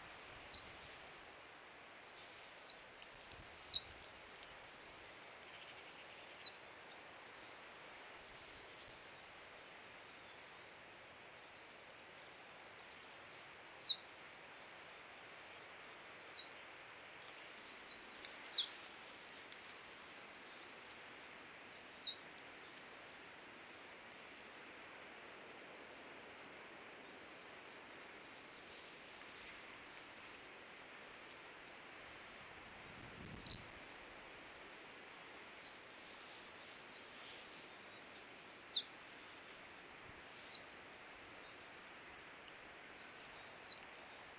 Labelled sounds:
Iberian Chiffchaff (Phylloscopus ibericus)
- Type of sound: call